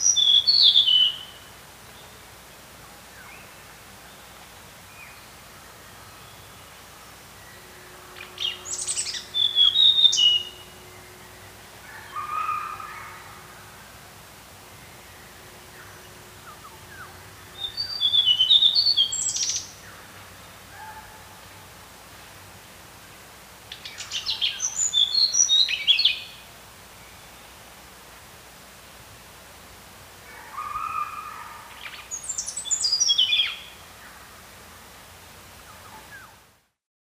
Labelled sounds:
Pale-chinned Blue Flycatcher (Cyornis poliogenys)